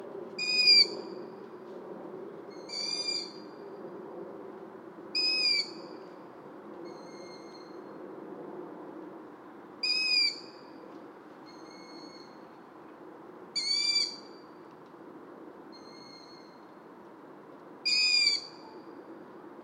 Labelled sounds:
Long-eared Owl (Asio otus)
- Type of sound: begging call
- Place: Imbrechies Woods (near Bernissart), Hainaut, Wallonia, Belgium
- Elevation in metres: 40
- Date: 2023-05-20 22:30